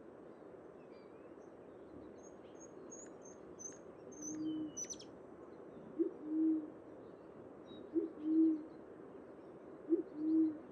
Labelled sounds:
Band-tailed Pigeon (Patagioenas fasciata)